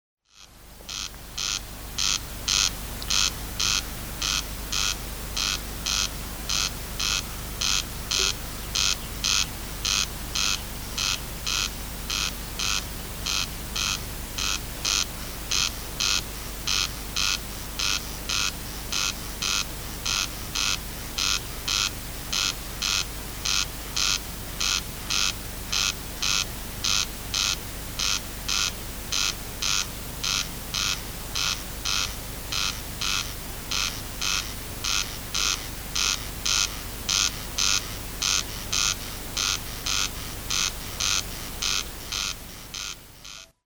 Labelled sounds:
Corn Crake (Crex crex)
- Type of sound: song
- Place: Lännåkersviken, Haninge, Sweden
- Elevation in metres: 10
- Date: 2013-06-16 00:30
- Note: Recorded in a field with long grass. In the background there is another individual heard, best at the end of the recording